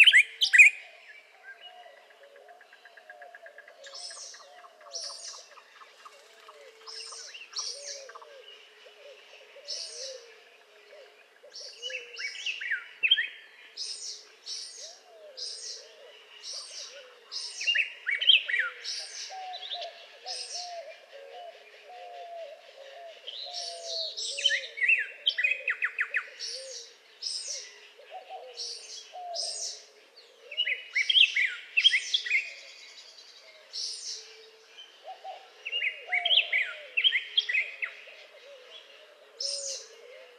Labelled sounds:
Yellow Grosbeak (Pheucticus chrysopeplus)
- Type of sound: song